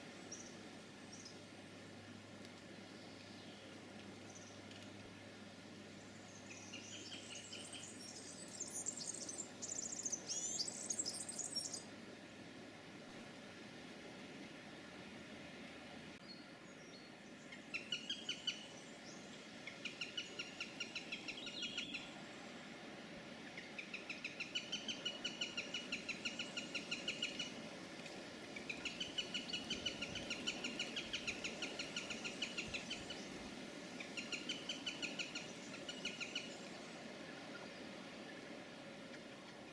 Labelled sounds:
Northern Goshawk (Accipiter gentilis)
- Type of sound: call